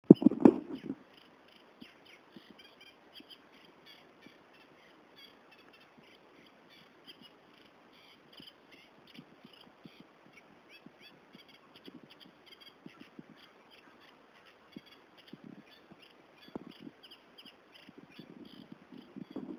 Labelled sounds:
Eurasian Reed Warbler (Acrocephalus scirpaceus)
- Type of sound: song
- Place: Spree-Neiße (near Drebkau), Brandenburg, Germany
- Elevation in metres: 60
- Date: 2015-05-24 12:00